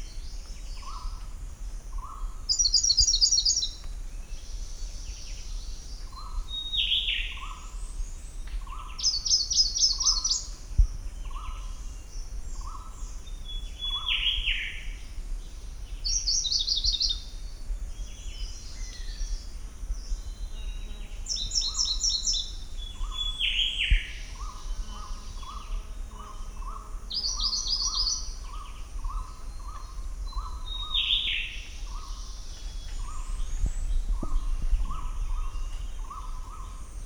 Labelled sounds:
White-spectacled Warbler (Phylloscopus intermedius)
- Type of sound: song